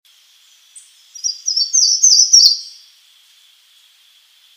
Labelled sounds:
Slate-throated Whitestart (Myioborus miniatus)
- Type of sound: song
- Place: San Isidro Tunnel Road, Trujillo, Venezuela
- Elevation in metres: 1200
- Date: 2009-02-10